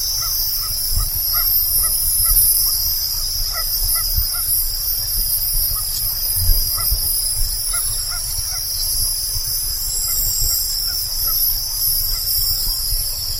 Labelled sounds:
Bronze-winged Courser (Rhinoptilus chalcopterus)
- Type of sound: call